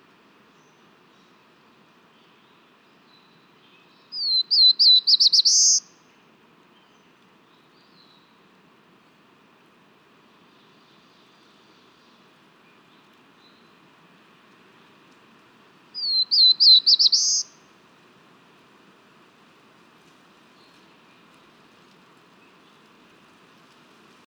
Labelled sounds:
Black-throated Blue Warbler (Setophaga caerulescens)
- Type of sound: song